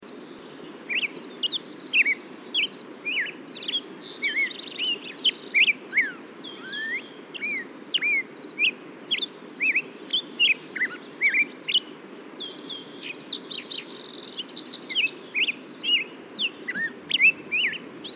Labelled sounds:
Black-headed Grosbeak (Pheucticus melanocephalus)
- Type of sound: song
- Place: Birch Creek Canyon, Lander County, Nevada, United States
- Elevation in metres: 2000
- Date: 2022-06-23 07:50